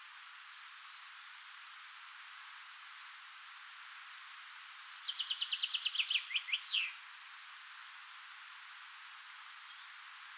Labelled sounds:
Common Chaffinch (Fringilla coelebs)
- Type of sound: song